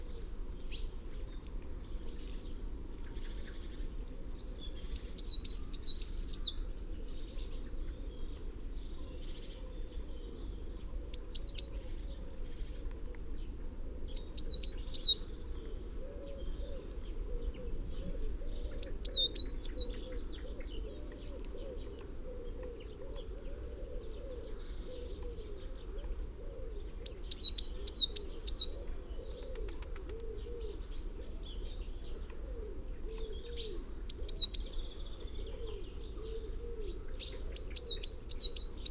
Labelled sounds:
Coal Tit (Periparus ater)
- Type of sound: call, song
- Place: Ryedale District (near West Lutton), North Yorkshire, England, United Kingdom
- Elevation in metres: 90
- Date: 2009-09-16
- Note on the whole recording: Coal tit song soundscape ... not filtered ... parabolic ... background noise ... recorded early morning